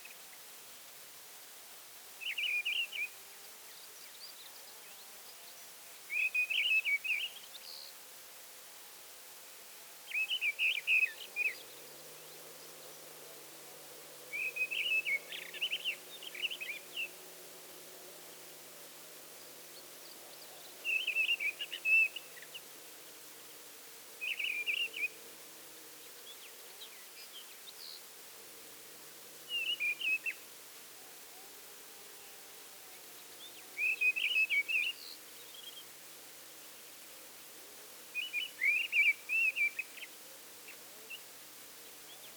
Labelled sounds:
Mistle Thrush (Turdus viscivorus)